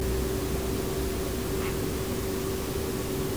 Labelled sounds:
Purple Heron (Ardea purpurea)
- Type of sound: nocturnal flight call
- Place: Ayrens, Cantal, Auvergne-Rhône-Alpes, France
- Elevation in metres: 600
- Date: 2020-04-02 00:21
- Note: Hello, Bad nocturnal flight call. Family : ardéidé I am hesitating between squacco, purple or grey heron. Listenning, the first or perheaps the second one sounds better On sonogramm, the max frequency is 1100 Hz, more like the last. Has anyone an idea ? Thank you